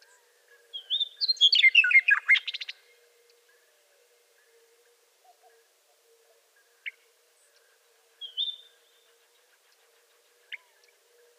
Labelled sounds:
Western Meadowlark (Sturnella neglecta)